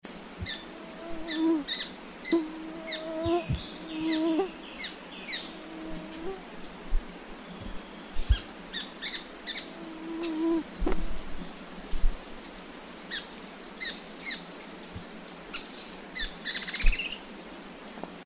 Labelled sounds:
Oustalet's Tyrannulet (Phylloscartes oustaleti)
- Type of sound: call, song
- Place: Juquitiba, São Paulo, Brazil
- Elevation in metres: 700
- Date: 2011-04-07 06:00